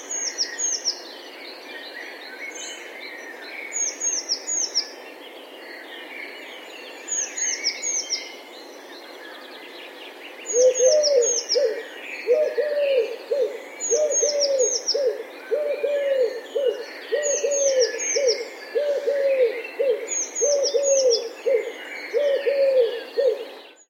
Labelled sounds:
Eurasian Collared Dove (Streptopelia decaocto)
- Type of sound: song